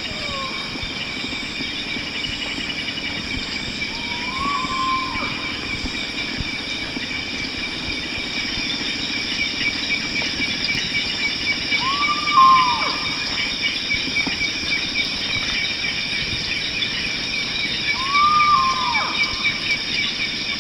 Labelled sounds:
Spot-bellied Eagle-Owl (Bubo nipalensis)
- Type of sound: call